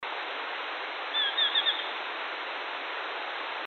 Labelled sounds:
Dwarf Sparrowhawk (Accipiter nanus)
- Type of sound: call
- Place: Sulawesi; Sedoa Valley, Indonesia
- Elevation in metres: 1200
- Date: 2014-08-13 16:49
- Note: Heavily filtered due to noise of traffic and insects